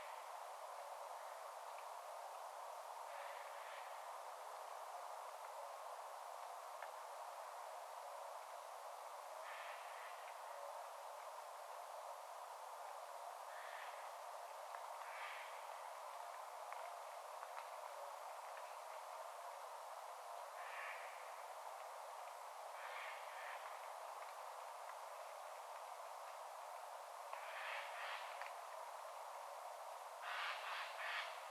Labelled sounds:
Eurasian Jay (Garrulus glandarius)